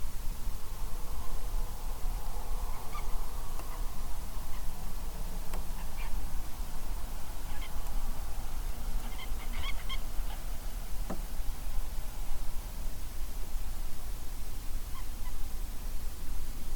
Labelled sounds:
Bar-tailed Godwit (Limosa lapponica)
- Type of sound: call, flight call, nocturnal flight call
- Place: Flamborough, East Riding of Yorkshire, England, United Kingdom
- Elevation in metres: 50
- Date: 2024-03-06 00:44